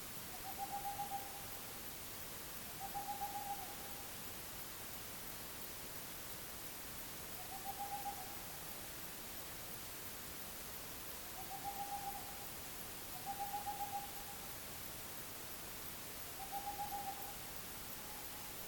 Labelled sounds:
Boreal Owl (Aegolius funereus)